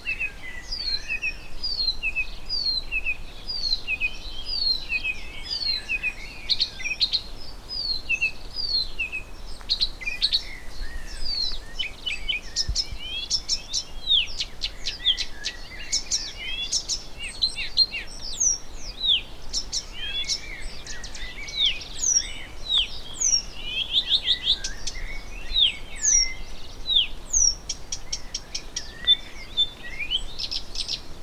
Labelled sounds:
Blyth's Reed Warbler (Acrocephalus dumetorum)
- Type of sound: song